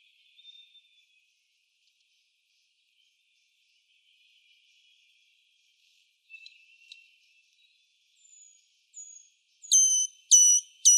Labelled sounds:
Violet-crowned Hummingbird (Leucolia violiceps)
- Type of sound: song